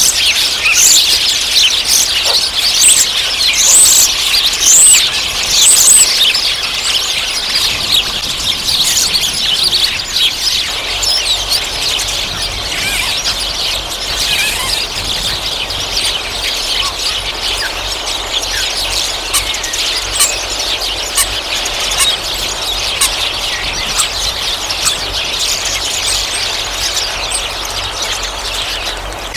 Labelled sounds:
Common Starling (Sturnus vulgaris)